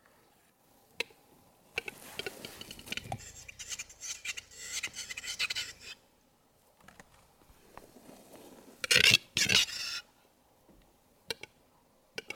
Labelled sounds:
Western Capercaillie (Tetrao urogallus)
- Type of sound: song
- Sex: male
- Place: Great Britain (near Dunphail), Moray, Scotland, United Kingdom
- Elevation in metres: 160
- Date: 2019-05-10 11:00
- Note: Not the exactly location, in way to preserve this population